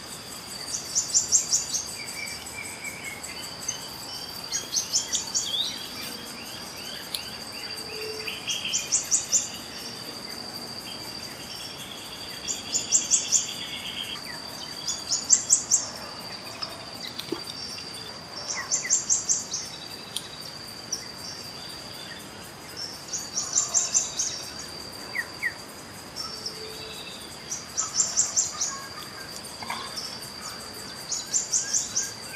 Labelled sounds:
Streaked Xenops (Xenops rutilans)
- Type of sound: song
- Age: adult
- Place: Setor Samambaia, mata seca, perto da UFG-Agronomia, Goiânia-Goiás, Brazil
- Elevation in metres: 750
- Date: 2022-01-24 7:00